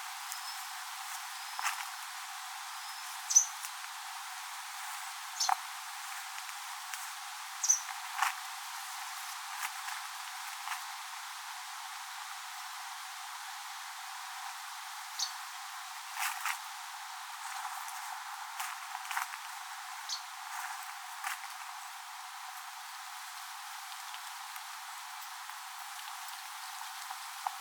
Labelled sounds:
White Wagtail (Motacilla alba)
- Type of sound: call